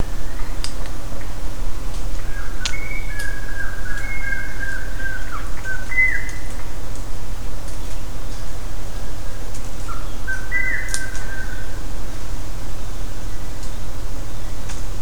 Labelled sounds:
Palani Laughingthrush (Montecincla fairbanki)
- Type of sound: song
- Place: Kodaikanal, Dindigul, Tamil Nadu, India
- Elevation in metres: 2100
- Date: 2019-01-24 11:50